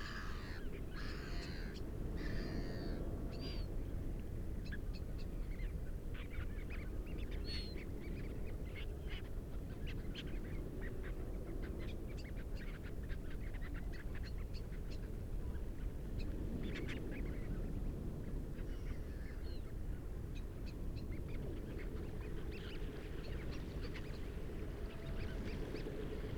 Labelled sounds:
Black-headed Gull (Chroicocephalus ridibundus)